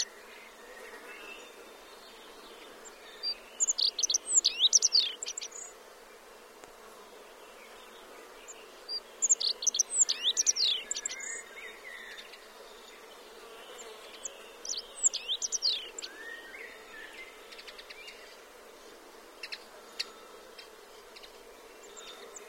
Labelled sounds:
Rock Bunting (Emberiza cia)
- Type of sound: song